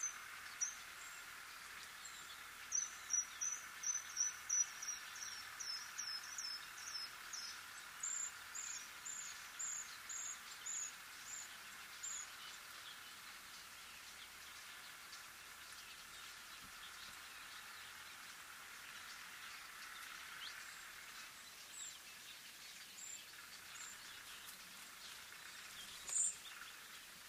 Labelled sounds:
Short-toed Treecreeper (Certhia brachydactyla)
- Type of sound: call